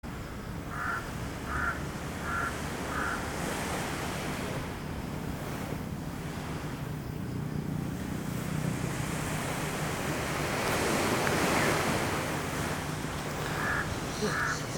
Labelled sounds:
Large-billed Crow (Corvus macrorhynchos)
- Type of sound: call
- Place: Puerto Galera, Oriental Mindoro, MIMAROPA, Philippines
- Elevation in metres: 40
- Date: 2016-10-13 09:30